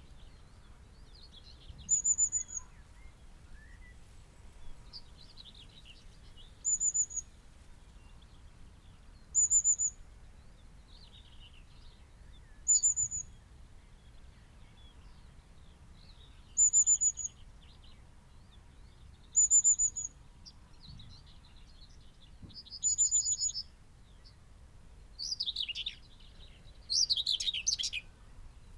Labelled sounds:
Common Whitethroat (Curruca communis)
- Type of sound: song